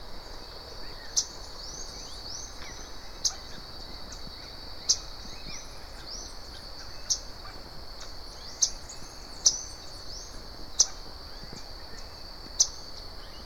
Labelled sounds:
Blackburnian Warbler (Setophaga fusca)
- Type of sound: call
- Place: Yacambu NP, Lara, Venezuela
- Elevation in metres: 1300
- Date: 1997-12-22 10:00
- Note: ID certainty 100%. (Archiv. tape 63 side A track 32 seq. A)